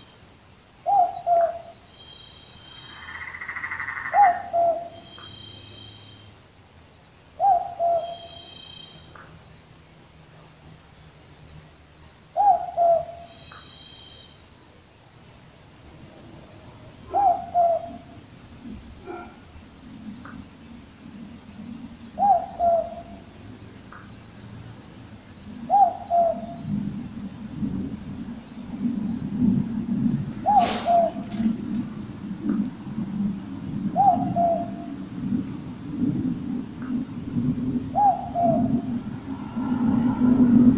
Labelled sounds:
Australian Boobook (Ninox boobook)